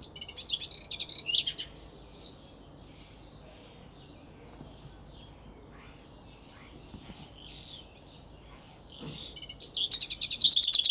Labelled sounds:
Lesser Whitethroat (Curruca curruca)
- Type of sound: song